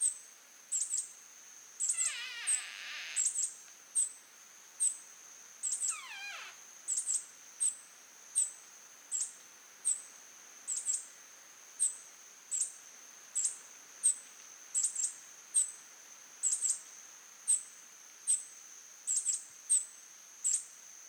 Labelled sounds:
Great-billed Hermit (Phaethornis malaris)
- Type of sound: song